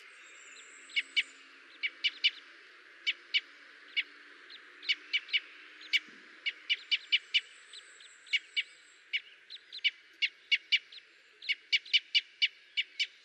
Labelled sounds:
Red Crossbill (Loxia curvirostra)